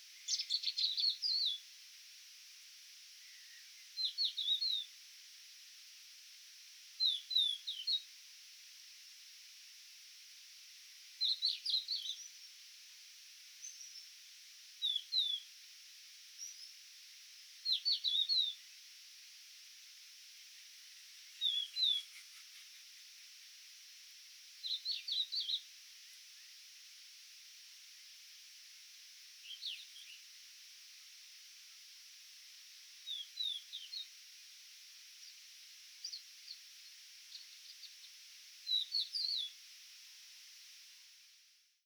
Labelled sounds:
Crested Lark (Galerida cristata)
- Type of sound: call